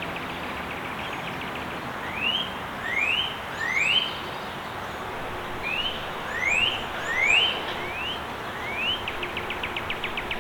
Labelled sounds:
Northern Cardinal (Cardinalis cardinalis)
- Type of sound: call